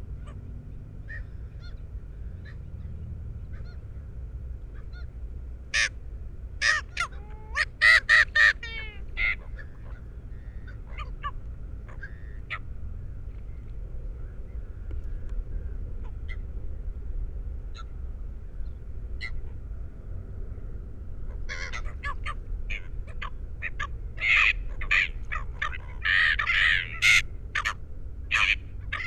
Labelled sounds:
Slender-billed Gull (Chroicocephalus genei)
- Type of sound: call